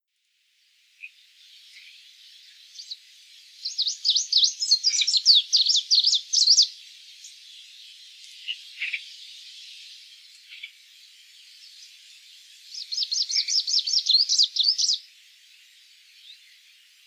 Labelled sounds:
Greenish Warbler (Phylloscopus trochiloides)
- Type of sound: call, song
- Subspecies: viridanus
- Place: Talasskiy Alatau mountains, South Kazakhstan province, Kazakhstan
- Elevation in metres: 1700
- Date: 2012-05-09 08:00